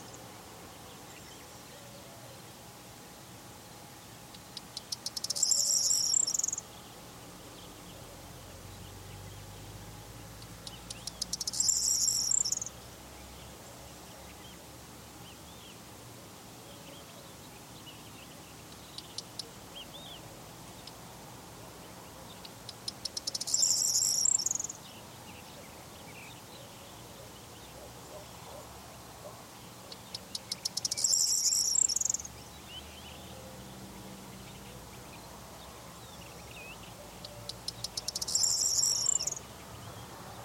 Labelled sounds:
Corn Bunting (Emberiza calandra)
- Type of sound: song